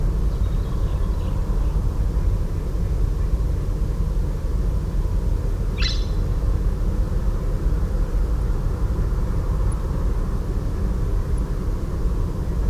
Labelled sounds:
Spotted Crake (Porzana porzana)
- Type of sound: nocturnal flight call
- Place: Devesa de L'Albufera, Valencia, Spain
- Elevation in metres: 0
- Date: 2024-03-16 04:30